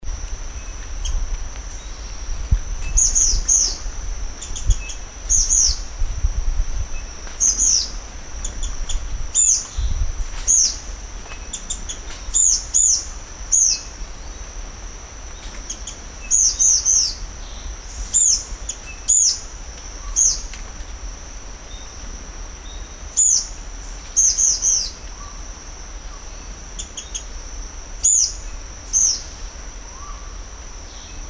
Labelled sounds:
Yellow-breasted Warbler (Phylloscopus montis)
- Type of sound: call, song
- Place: Subo, Apui, Alor, Indonesia
- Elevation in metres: 1100
- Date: 2009-09-09